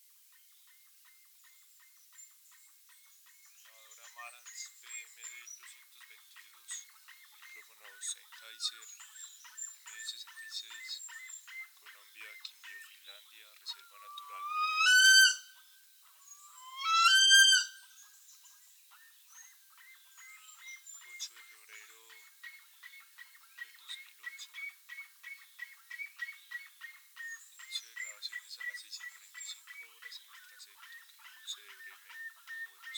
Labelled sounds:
Cauca Guan (Penelope perspicax)
- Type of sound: alarm call, song
- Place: Bremen-Cuchillas, Vereda Cruces, Filandia, Quindío, Colombia
- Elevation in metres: 1890
- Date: 2008-02-08 06:40